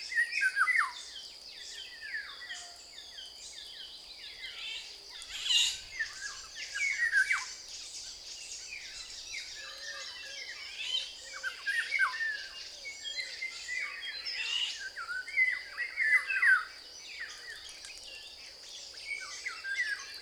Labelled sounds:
Eurasian Golden Oriole (Oriolus oriolus)